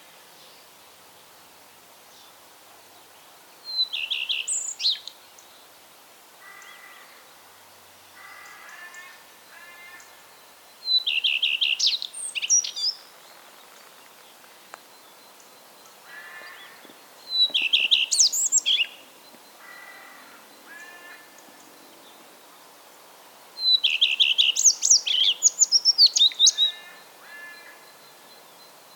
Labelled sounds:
Common Redstart (Phoenicurus phoenicurus)
- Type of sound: song